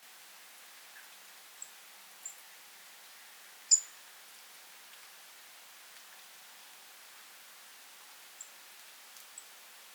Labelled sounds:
Song Thrush (Turdus philomelos)
- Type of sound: aberrant, flight call, nocturnal flight call, sex uncertai
- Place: Ida Gerhard, Netherlands
- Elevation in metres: 10
- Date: 2021-09-29 02:03